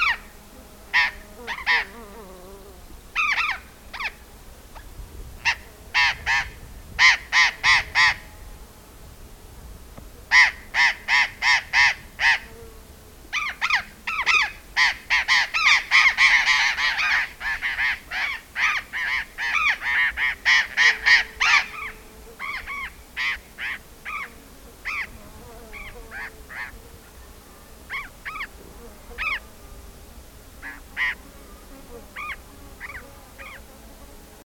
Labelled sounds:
Burrowing Parrot (Cyanoliseus patagonus)
- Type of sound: call